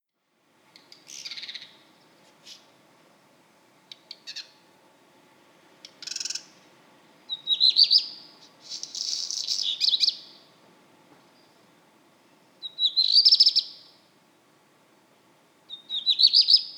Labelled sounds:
Black Redstart (Phoenicurus ochruros)
- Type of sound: call, song
- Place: Cordes-sur-Ciel, Tarn, Occitanie, France
- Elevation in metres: 280
- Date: 2020-03-20 06:15